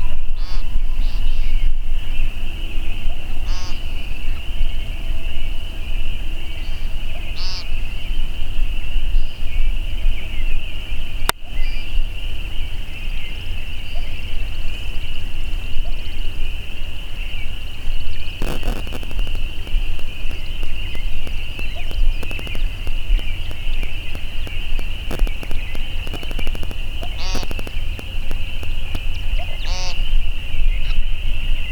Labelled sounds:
American Woodcock (Scolopax minor)